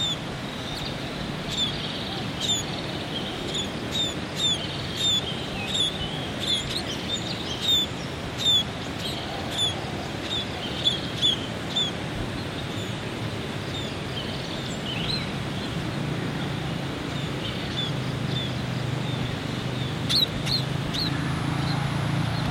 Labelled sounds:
Scaly-breasted Munia (Lonchura punctulata)
- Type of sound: call